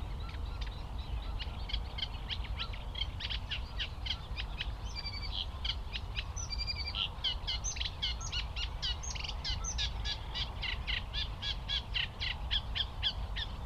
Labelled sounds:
Eurasian Reed Warbler (Acrocephalus scirpaceus)
- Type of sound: song